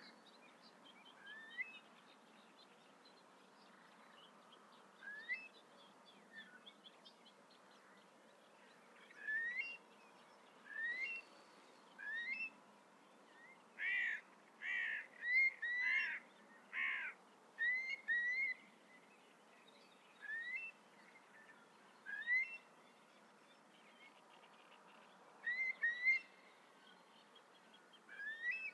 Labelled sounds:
Eurasian Curlew (Numenius arquata)
- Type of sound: call